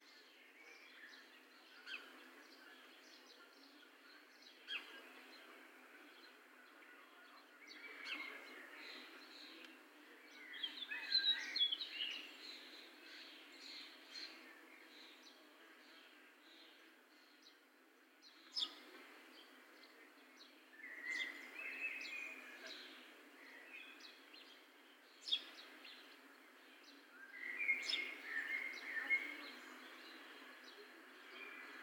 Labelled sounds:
House Sparrow (Passer domesticus)
- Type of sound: call, song
- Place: Bobingen / Schwettinger -in Bayern, Germany
- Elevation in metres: 516
- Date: 2021-05-13